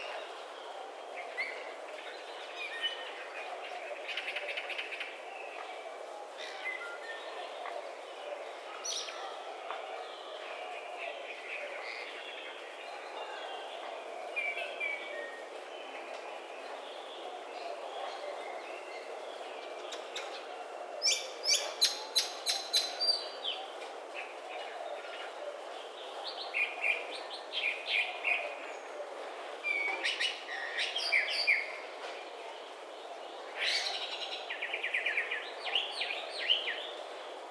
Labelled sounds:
Chinese Blackbird (Turdus mandarinus)